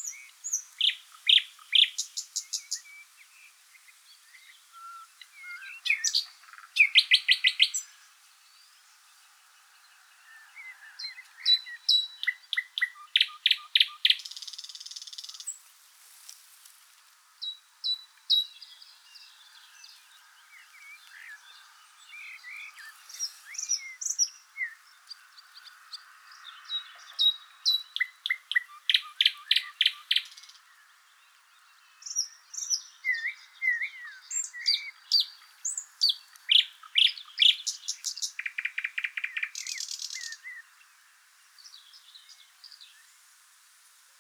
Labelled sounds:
Thrush Nightingale (Luscinia luscinia)
- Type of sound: song